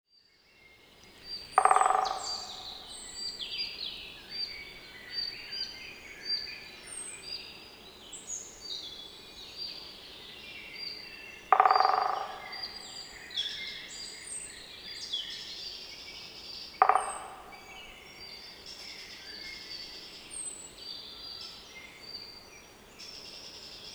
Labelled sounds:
Great Spotted Woodpecker (Dendrocopos major)
- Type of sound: drumming
- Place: Mánfa, Komló District, Baranya, Hungary
- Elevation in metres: 280
- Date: 2016-05-06 16:30